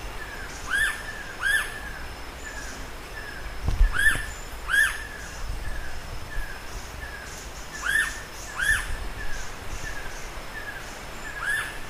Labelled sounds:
Hooded Pitta (Pitta sordida)
- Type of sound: call